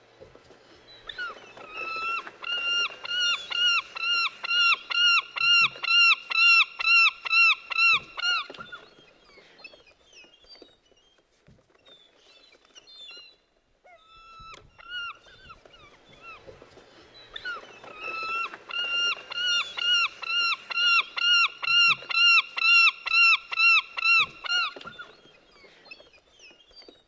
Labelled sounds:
Glaucous-winged Gull (Larus glaucescens)
- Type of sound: call
- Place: Orcas Island (near Eastsound), San Juan County, Washington, United States
- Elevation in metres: 30
- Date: 1984-03-18 07:30